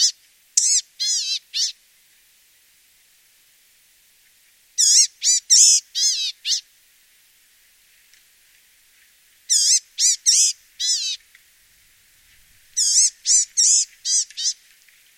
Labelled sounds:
Blue-grey Gnatcatcher (Polioptila caerulea)
- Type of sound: song